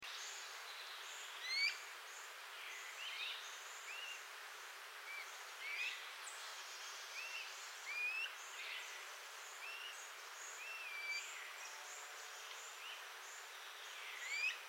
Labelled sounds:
Great Crested Flycatcher (Myiarchus crinitus)
- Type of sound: call
- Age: juvenile
- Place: Huntingdon Valley, PA, United States
- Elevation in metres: 50
- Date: 2010-07-05